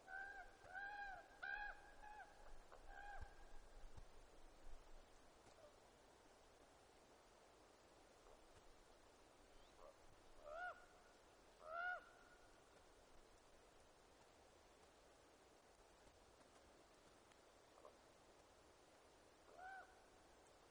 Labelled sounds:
Northern Raven (Corvus corax)
- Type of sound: call